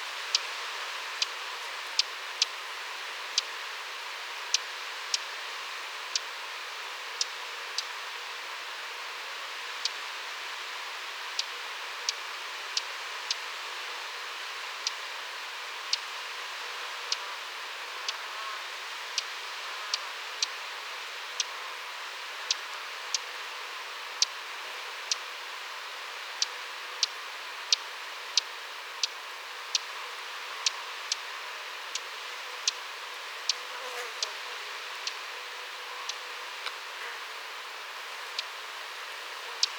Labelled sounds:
Dusky Warbler (Phylloscopus fuscatus)
- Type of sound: call